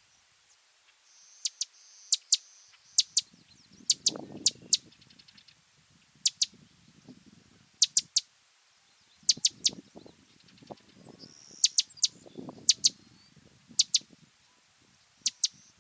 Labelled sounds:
Sedge Wren (Cistothorus stellaris)
- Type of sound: call